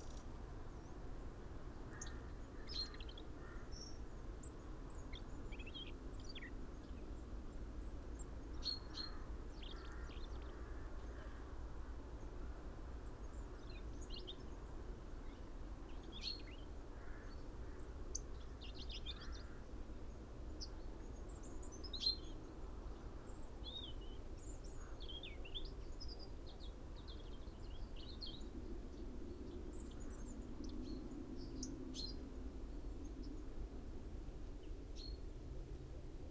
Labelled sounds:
European Robin (Erithacus rubecula)